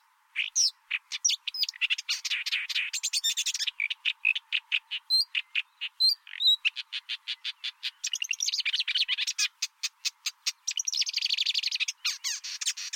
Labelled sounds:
Marsh Warbler (Acrocephalus palustris)
- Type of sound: song